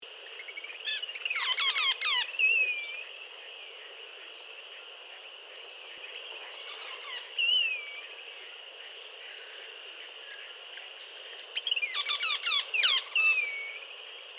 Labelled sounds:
Pink-throated Becard (Pachyramphus minor)
- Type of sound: call, song
- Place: Cristalino Jungle Lodge, MT, Brazil
- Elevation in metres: 250
- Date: 2009-09-16 08:00